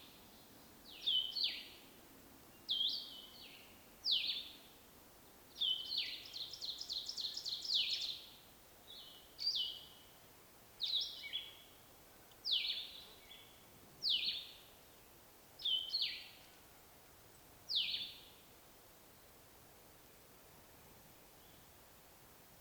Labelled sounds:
Blue-headed Vireo (Vireo solitarius)
- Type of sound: song